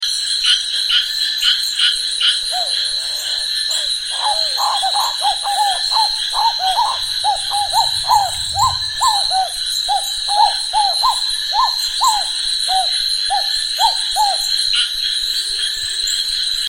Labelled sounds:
Luzon Hawk-Owl (Ninox philippensis)
- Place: Hamut, Baliuag, Sierra Madre Mountains, Luzon, Philippines
- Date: 2009-05-11 20:00